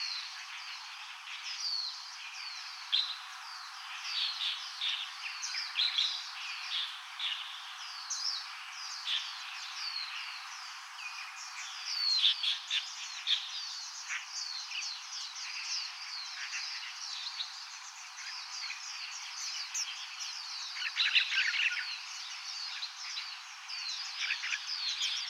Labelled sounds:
Light-vented Bulbul (Pycnonotus sinensis)